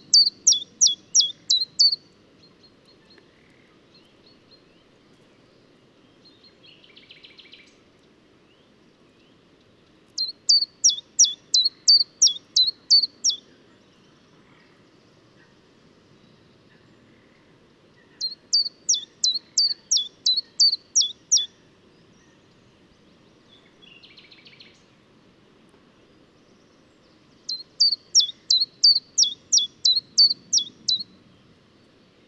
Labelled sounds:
Common Chiffchaff (Phylloscopus collybita)
- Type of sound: song